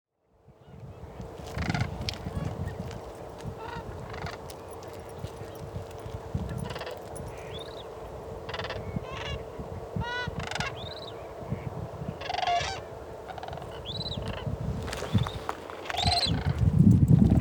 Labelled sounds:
Sandhill Crane (Antigone canadensis)
- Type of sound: call, flight call
- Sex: female, male
- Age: juvenile
- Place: Lagerman Reservoir, Boulder Cty, Colorado, United States
- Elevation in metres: 1600
- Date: 2022-10-12 18:43
- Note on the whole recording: Juvenile flying over and landing with 95 other Sandhill Cranes. Juvenile is the high pitched trill call